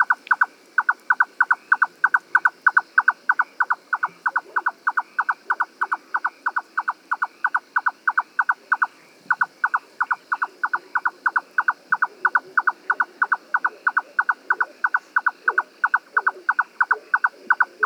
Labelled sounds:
Red-necked Nightjar (Caprimulgus ruficollis)
- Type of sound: song